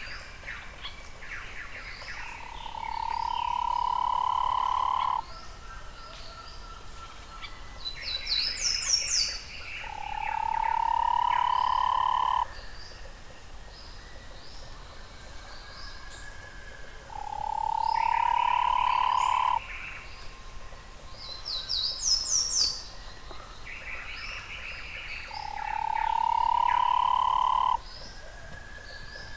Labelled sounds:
White-breasted Tapaculo (Eleoscytalopus indigoticus)
- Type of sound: song